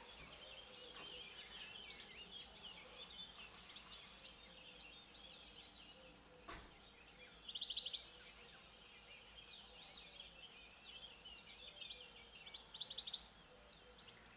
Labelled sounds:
Common Swift (Apus apus)
- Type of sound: flight call